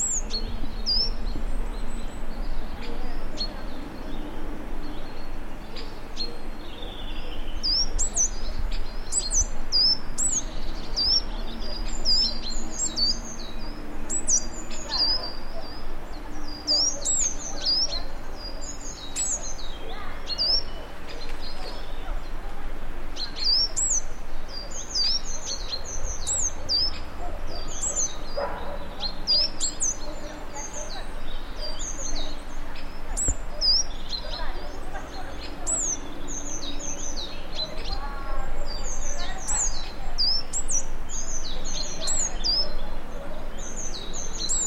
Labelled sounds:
Coal Tit (Periparus ater)
- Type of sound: call